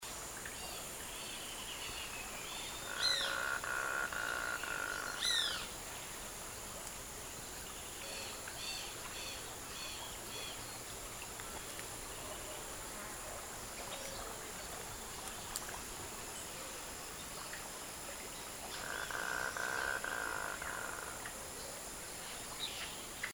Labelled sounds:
Anhinga (Anhinga anhinga)
- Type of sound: call
- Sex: male
- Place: Bosque Ripario Rio Bodoquero - Vd San Jorge; Morelia, Caquetá, Colombia
- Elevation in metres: 240
- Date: 2021-11-21 10:00